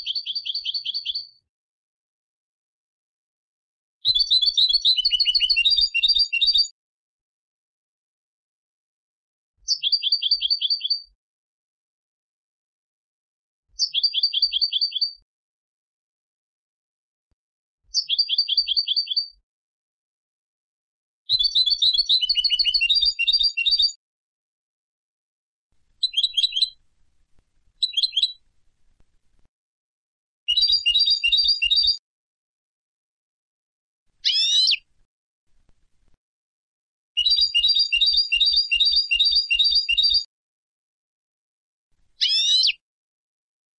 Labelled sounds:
European Goldfinch (Carduelis carduelis)
- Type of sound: song